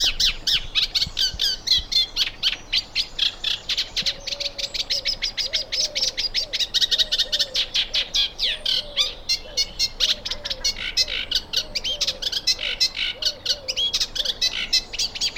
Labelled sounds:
Eurasian Reed Warbler (Acrocephalus scirpaceus)
- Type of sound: song
- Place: Palmarsh (near Hythe), Kent, England, United Kingdom
- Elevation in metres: 0
- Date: 2023-04-28 08:00